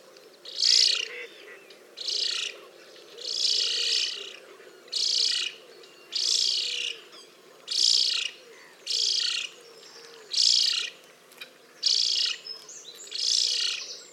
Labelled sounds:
Eurasian Spoonbill (Platalea leucorodia)
- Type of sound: call